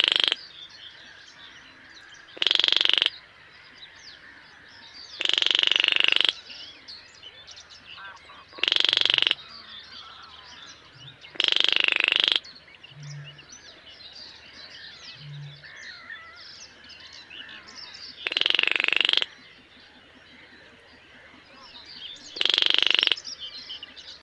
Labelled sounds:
Baillon's Crake (Zapornia pusilla)
- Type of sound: song